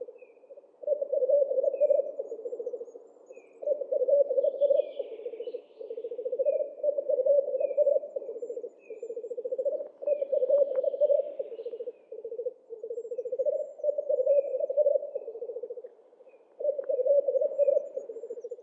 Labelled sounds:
Black Grouse (Lyrurus tetrix)
- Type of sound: display lekking